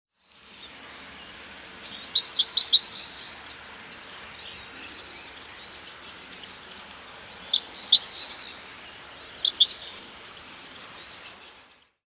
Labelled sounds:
Tropical Kingbird (Tyrannus melancholicus)
- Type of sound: call
- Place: Santa Ana National Wildlife Refuge, Texas, United States
- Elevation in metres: 30
- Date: 2017-12-18 08:46